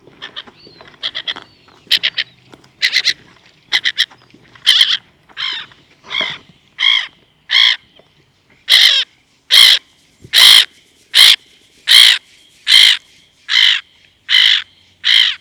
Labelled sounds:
Black-headed Gull (Chroicocephalus ridibundus)
- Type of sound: call, flight call
- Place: Vauvert, Gard, Occitanie, France
- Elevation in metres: 0
- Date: 2017-07-29 08:00